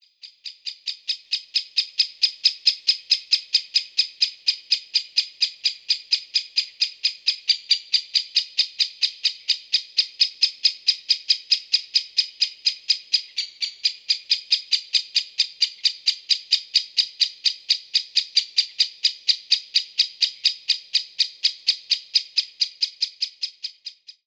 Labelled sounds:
Great Spotted Woodpecker (Dendrocopos major)
- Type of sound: alarm call
- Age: adult
- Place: Korvbo, Falun Municipality, Dalarnas län, Sweden
- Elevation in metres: 140
- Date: 2020-06-14 19:30